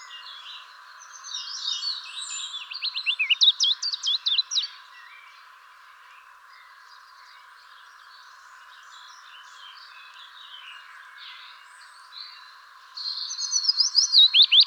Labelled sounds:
Willow Warbler (Phylloscopus trochilus)
- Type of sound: song